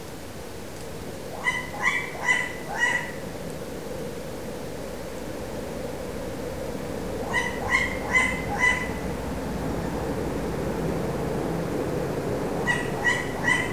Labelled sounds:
Long-eared Owl (Asio otus)
- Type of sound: call